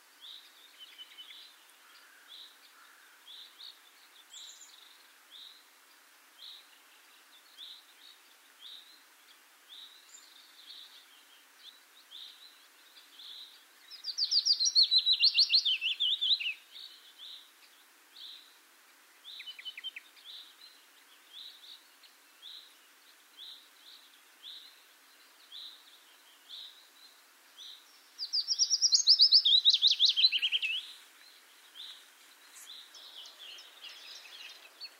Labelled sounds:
Willow Warbler (Phylloscopus trochilus)
- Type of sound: song